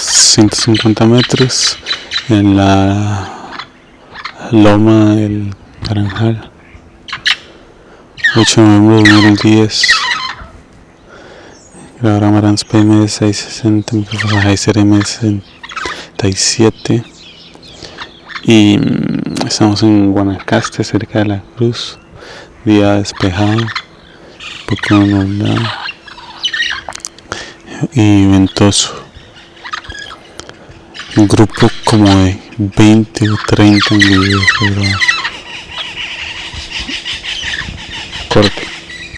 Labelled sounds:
White-fronted Amazon (Amazona albifrons)
- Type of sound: call